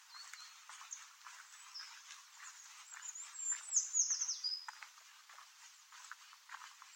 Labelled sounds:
Eurasian Treecreeper (Certhia familiaris)
- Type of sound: call, song
- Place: Darda, Općina Darda, Osijek-Baranja County, Croatia
- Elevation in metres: 80
- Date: 2022-02-18 09:00